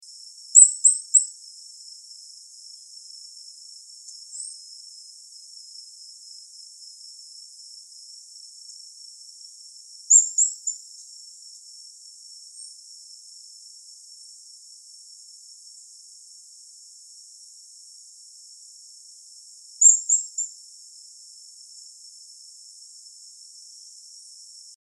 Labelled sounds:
Red-banded Fruiteater (Pipreola whitelyi)
- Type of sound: call
- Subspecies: kathleenae
- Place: La Escalera, Bolívar, Venezuela
- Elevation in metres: 1400
- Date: 2009-03-26